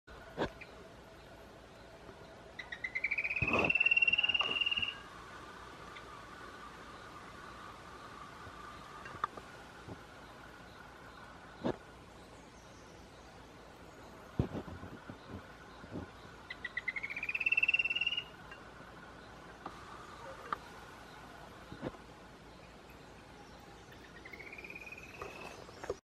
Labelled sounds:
Trilling Gnatwren (Ramphocaenus melanurus)
- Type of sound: song
- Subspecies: griseodorsalis
- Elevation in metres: 2100
- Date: 2018-08-25 11:30